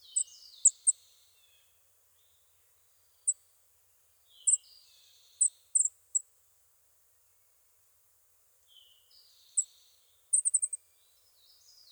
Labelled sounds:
Golden-crowned Kinglet (Regulus satrapa)